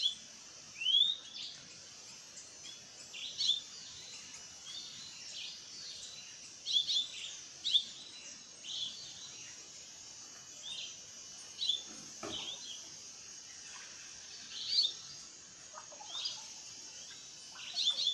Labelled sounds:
Thick-billed Euphonia (Euphonia laniirostris)